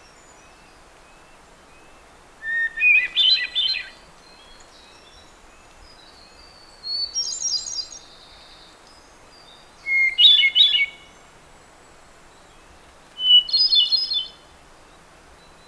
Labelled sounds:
Hermit Thrush (Catharus guttatus)
- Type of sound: song